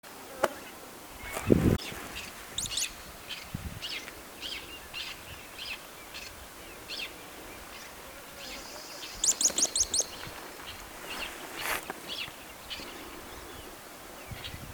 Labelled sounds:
Lesser Grey Shrike (Lanius minor)
- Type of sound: call
- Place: Zhanakorgan District, Kyzylorda Province, Kazakhstan
- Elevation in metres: 360
- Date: 2014-05-03 08:00